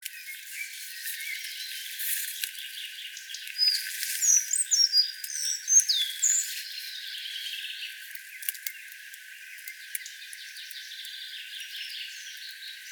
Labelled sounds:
Collared Flycatcher (Ficedula albicollis)
- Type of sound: song
- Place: Cheboksary, gorod Cheboksary, Республика Чувашская - Чувашия, Russian Federation
- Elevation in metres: 190
- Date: 2016-05-14 10:30